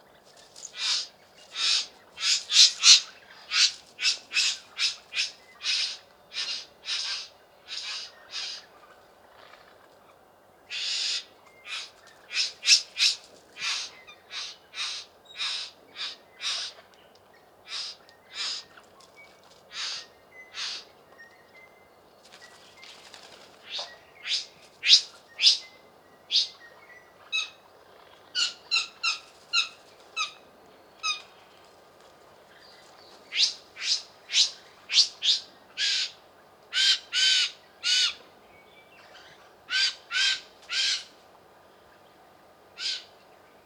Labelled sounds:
Satin Bowerbird (Ptilonorhynchus violaceus)
- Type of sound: call, song
- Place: Evans Lookout, Blue Mountains City Council, New South Wales, Australia
- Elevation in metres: 950
- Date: 2007-10-24 06:00
- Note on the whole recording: male with group of females on ground